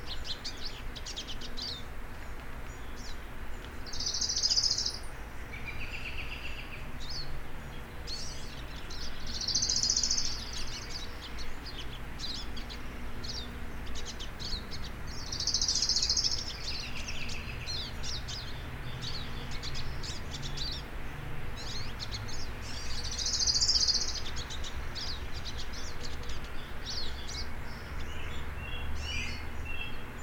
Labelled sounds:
Pine Siskin (Spinus pinus)
- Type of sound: song